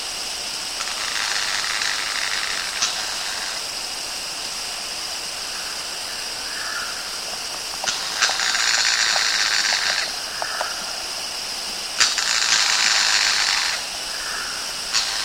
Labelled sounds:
Whitehead's Broadbill (Calyptomena whiteheadi)
- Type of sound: song